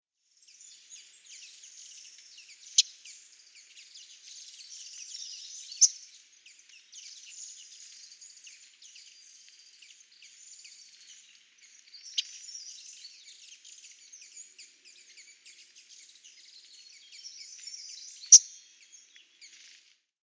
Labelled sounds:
Wilson's Warbler (Cardellina pusilla)
- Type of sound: call
- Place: Mirador de Quetzales, km70 Cerro de la Muerte, San José, Costa Rica
- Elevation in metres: 2750
- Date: 2010-03-17 17:30